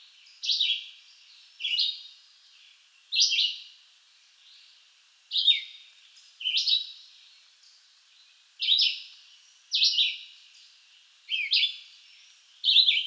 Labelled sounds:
Red-eyed Vireo (Vireo olivaceus)
- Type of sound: song